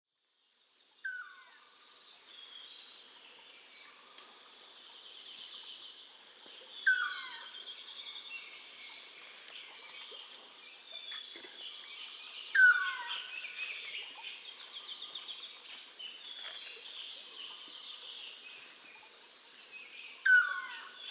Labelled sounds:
Red-breasted Coua (Coua serriana)
- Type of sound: song
- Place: Toamasina Province; Andasibe-Mantadia National Park, Mantadia, Madagascar
- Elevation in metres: 950
- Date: 2015-10-27 07:53